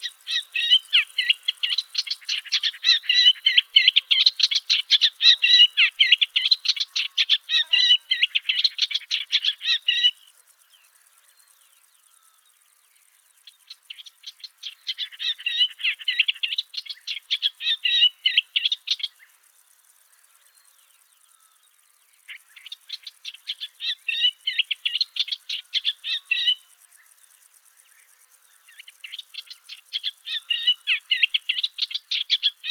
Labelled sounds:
Eastern Olivaceous Warbler (Iduna pallida)
- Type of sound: song